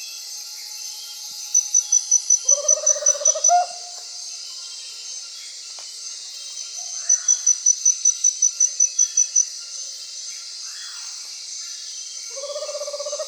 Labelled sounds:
Tropical Screech Owl (Megascops choliba)
- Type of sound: song